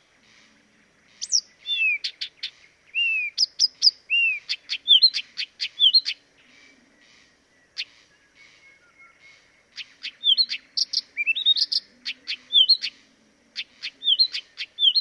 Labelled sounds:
Blyth's Reed Warbler (Acrocephalus dumetorum)
- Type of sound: song